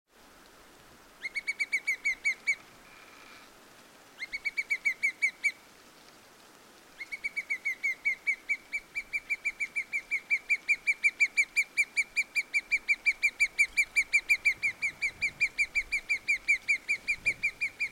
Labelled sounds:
Pallid Cuckoo (Cacomantis pallidus)
- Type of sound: call
- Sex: male
- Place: Broome North Wastewater Treatment Plant irrigated fields, Western Australia, Australia
- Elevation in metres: 20
- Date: 2018-10-18 16:30
- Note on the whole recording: Calls similar to 'step call', but more level, and repeated at very close intervals. Some calls a constant piping. Appeared to be an adult male. In Acacia woodland near edge of open fields. Call slightly amplified and some wind removed, but very little editing involved